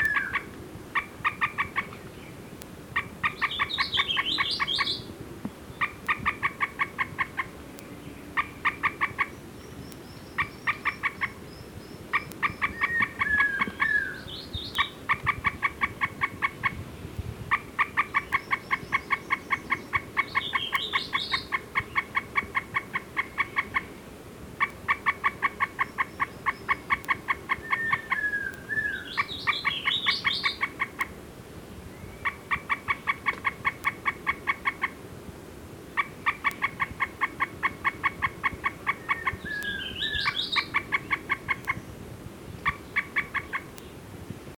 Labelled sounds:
Blackish Tapaculo (Scytalopus latrans)
- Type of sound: song